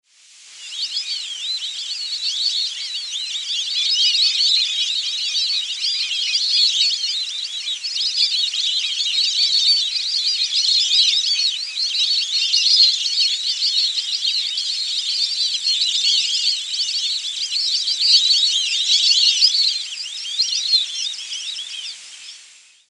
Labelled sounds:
White-faced Whistling Duck (Dendrocygna viduata)
- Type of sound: call
- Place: Establecimiento Los Picasos, Tres Marias, Formosa, Argentina
- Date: 2005-11-03